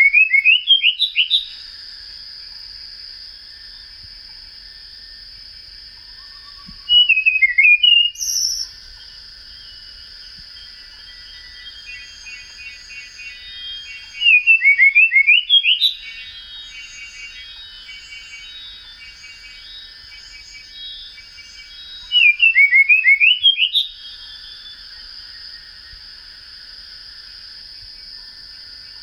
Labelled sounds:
Pale Blue Flycatcher (Cyornis unicolor)
- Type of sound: song